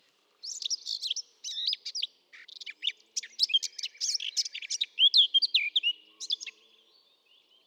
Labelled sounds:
Eurasian Blackcap (Sylvia atricapilla)
- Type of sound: complex song, song
- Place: Fontainebleau, Seine-et-Marne, Île-de-France, France
- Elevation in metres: 130
- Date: 2020-05-18 06:00